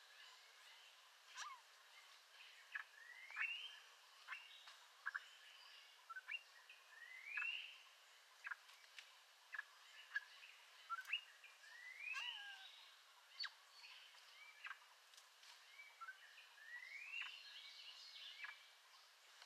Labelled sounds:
Blue Mockingbird (Melanotis caerulescens)